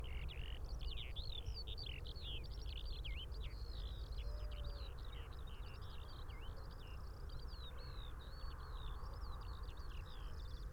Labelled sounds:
Eurasian Skylark (Alauda arvensis)
- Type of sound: song
- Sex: male
- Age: adult
- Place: Ryedale District, (near Helperthorpe), North Yorkshire, England, United Kingdom
- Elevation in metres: 90
- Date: 2020-03-26 07:10
- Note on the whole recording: Skylark song ... parabolic with dpa 4060s on tripod to MixPre3 ... not filtered ... background noise